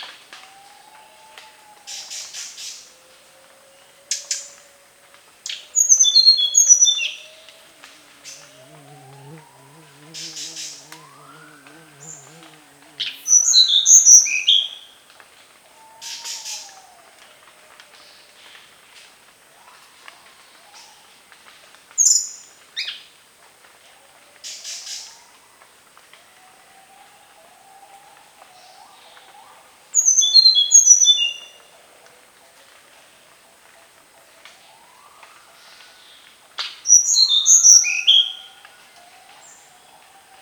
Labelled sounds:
Indochinese Blue Flycatcher (Cyornis sumatrensis)